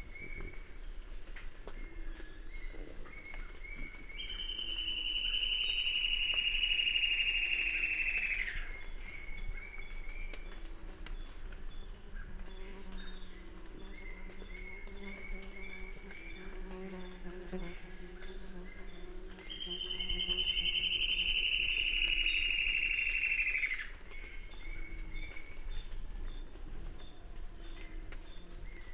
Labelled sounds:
White-browed Antbird (Myrmoborus leucophrys)
- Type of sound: song